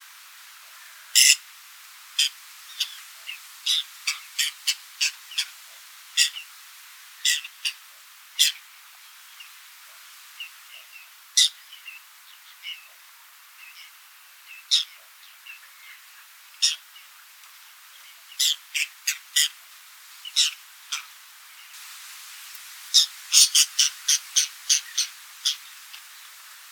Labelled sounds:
Whiskered Tern (Chlidonias hybrida)
- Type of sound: call
- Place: Comuna Pardina, Județul Tulcea, Romania
- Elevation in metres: 0
- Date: 2014-06-28 05:00